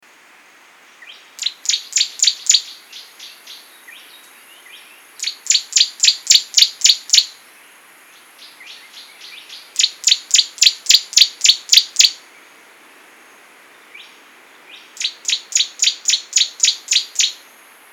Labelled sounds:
Green-backed Camaroptera (Camaroptera brachyura)
- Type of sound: song
- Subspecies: brachyura
- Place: Cape Vidal, Isimangaliso Wetland Park, South Africa
- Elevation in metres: 60
- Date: 2019-11-09 06:04